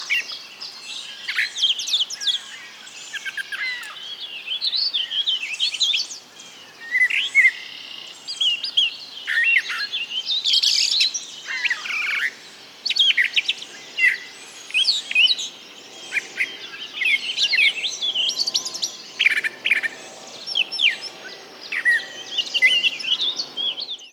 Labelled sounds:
Brown Thrasher (Toxostoma rufum)
- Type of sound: song
- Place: Toronto Islands lighthouse, Ontario, Canada
- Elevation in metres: 70
- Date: 2015-05-17 08:45
- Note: Singing from the top of cottonwood tree. Normalised + 1200hz high pass filter for traffic noise